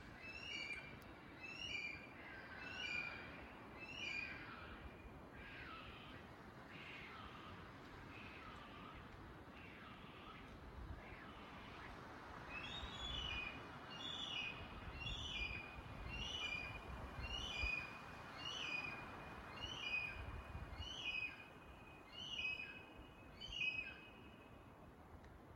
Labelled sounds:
Southern Brown Kiwi (Apteryx australis)
- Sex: female, male
- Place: Stewart Island / Rakiura (near Oban), Southland District, Southland, New Zealand
- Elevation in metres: 40
- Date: 2020-02-02 01:45